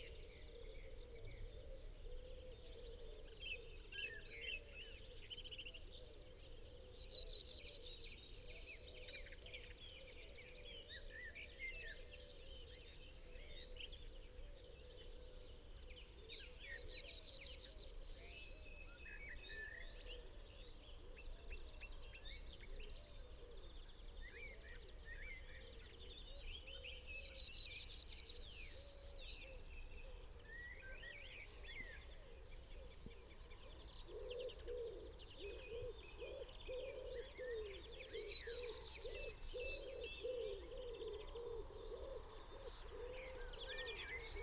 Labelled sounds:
Yellowhammer (Emberiza citrinella)
- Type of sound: song